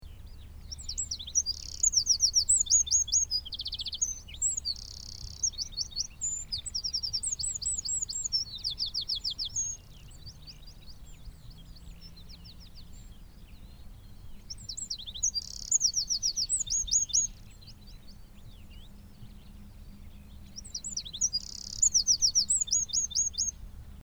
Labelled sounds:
Eurasian Wren (Troglodytes troglodytes)
- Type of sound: song
- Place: Great Britain (near Sedgeford), Norfolk, England, United Kingdom
- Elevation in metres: 40
- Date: 2020-03-04 10:30
- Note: Song from bird in scrub at edge of fields